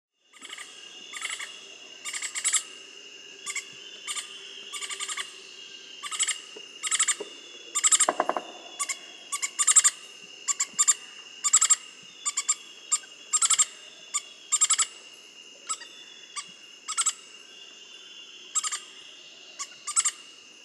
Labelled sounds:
Crimson-crested Woodpecker (Campephilus melanoleucos)
- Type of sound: call
- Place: Mozeskreek area, W Suriname, Suriname
- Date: 2014-03-11 06:30